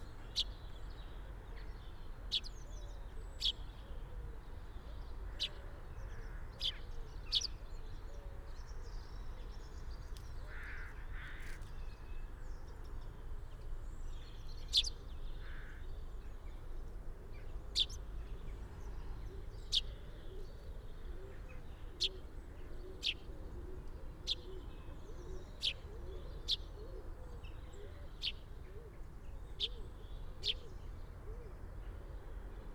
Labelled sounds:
Eurasian Tree Sparrow (Passer montanus)
- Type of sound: call
- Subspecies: montanus
- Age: adult
- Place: Ryedale District (near Helperthorpe), North Yorkshire, England, United Kingdom
- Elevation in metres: 80
- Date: 2024-01-25 08:11
- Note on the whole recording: Tree sparrow call ... not edited ... background noise